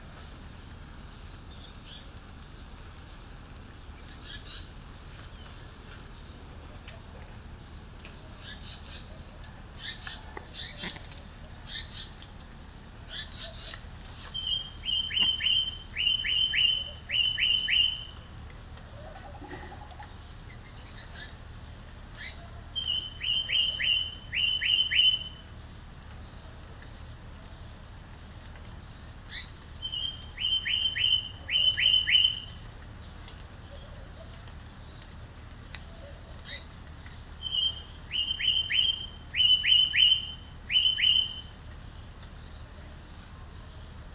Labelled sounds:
African Paradise Flycatcher (Terpsiphone viridis)
- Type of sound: call, song
- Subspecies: viridis
- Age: adult
- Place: Gwarimpa, Abuja Municipal Area Council, Federal Capital Territory, Nigeria
- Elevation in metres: 480
- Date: 2021-08-07 11:30